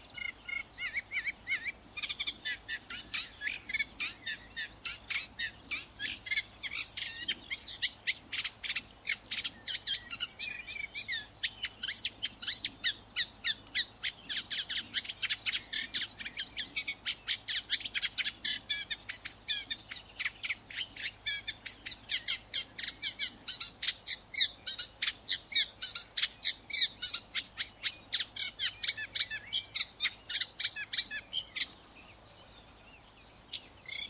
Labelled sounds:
Eurasian Reed Warbler (Acrocephalus scirpaceus)
- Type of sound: song